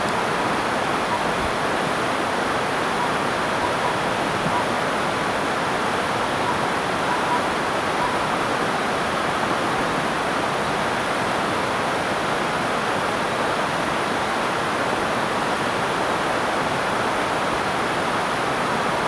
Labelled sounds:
Collared Owlet (Taenioptynx brodiei)